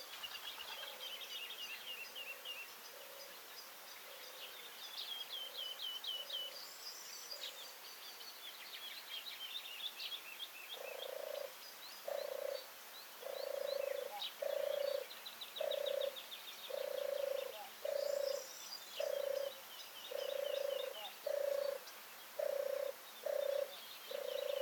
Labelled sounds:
European Turtle Dove (Streptopelia turtur)
- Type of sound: song